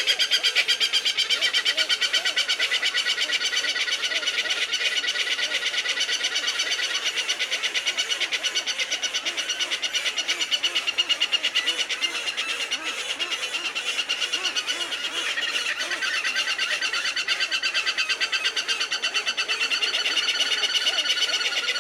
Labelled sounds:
Westland Petrel (Procellaria westlandica)